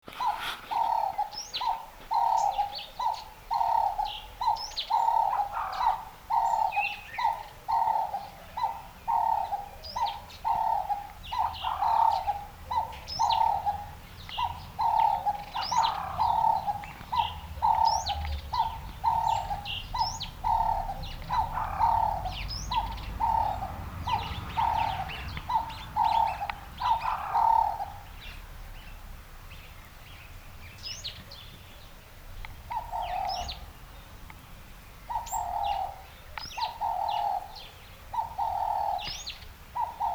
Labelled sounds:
Ring-necked Dove (Streptopelia capicola)
- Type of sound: Female Kurr sound nearby, song
- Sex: female, male
- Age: adult
- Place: Fleurdal, Bloemfontein, Free State, South Africa
- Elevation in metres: 1400
- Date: 2020-06-24 10:30